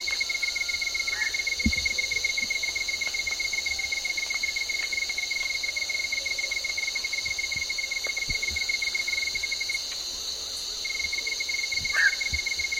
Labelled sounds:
Nankeen Night Heron (Nycticorax caledonicus)
- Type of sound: call
- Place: Lore Lindu National Park, Sulawesi, Indonesia
- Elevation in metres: 1900
- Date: 2013-09-29 04:00
- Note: Unseen bird near our lodge in the village